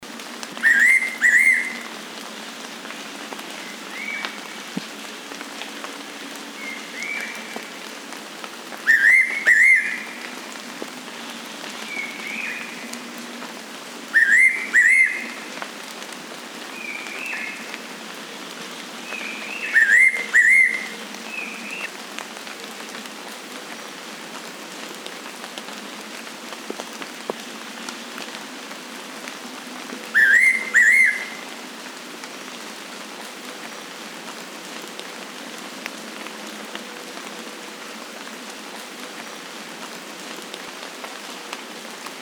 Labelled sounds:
Fairy Pitta (Pitta nympha)
- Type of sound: song
- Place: Dongzhai Nature Reserve (disused road through forest), Henan Province, China
- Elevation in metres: 280
- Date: 2014-06-15 07:59
- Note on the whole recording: One of the two birds on XC183002, which flew in at least 100m in response to playback